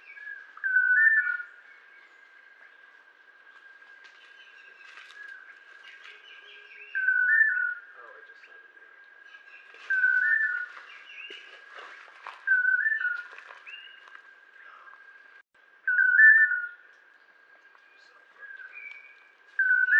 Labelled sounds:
Long-tailed Manakin (Chiroxiphia linearis)
- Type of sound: call